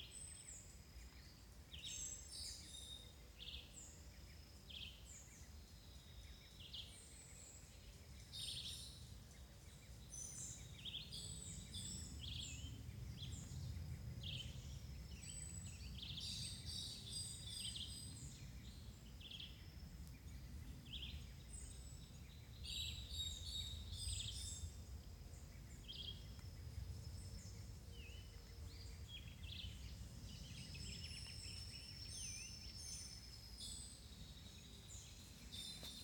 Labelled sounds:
Blacksmith Thrush (Turdus subalaris)
- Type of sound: song